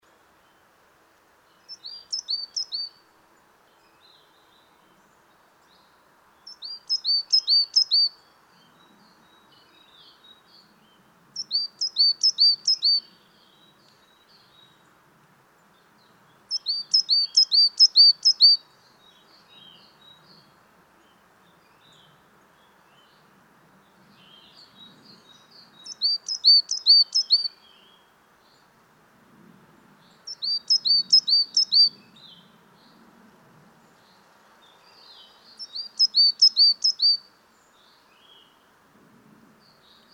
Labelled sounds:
Coal Tit (Periparus ater)
- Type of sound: song
- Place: El Bruc, Anoia, Catalunya, Spain
- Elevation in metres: 600
- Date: 2019-04-03 08:00